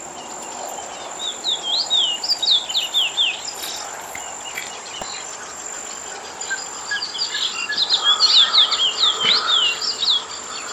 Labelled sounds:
Chestnut-bellied Seed Finch (Sporophila angolensis)
- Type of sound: song
- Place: Miranda, Mato Grosso do Sul, Brazil
- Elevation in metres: 130
- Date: 2019-03-04 9:26